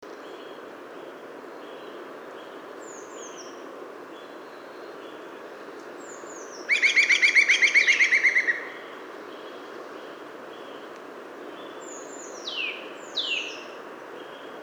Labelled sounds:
Iberian Green Woodpecker (Picus sharpei)
- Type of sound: song
- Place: Argelès-sur-Mer, Pyrénées-Orientales, Occitanie, France
- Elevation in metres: 850
- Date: 2020-03-04 10:30